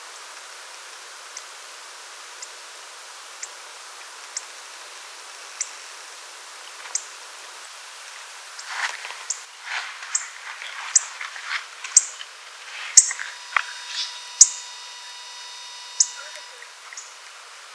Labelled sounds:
Hawfinch (Coccothraustes coccothraustes)
- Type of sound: call, flight call
- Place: Olsborg, Målselv, Troms og Finnmark, Norway
- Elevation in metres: 10
- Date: 2020-04-18 05:00
- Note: Bird flew over us giving this pitt-pitt call. Mixpre3 II & Telinga MK2 directed to a clump of trees. Full gain 32 bit float file and then normalized in Audition and further edit in Audicity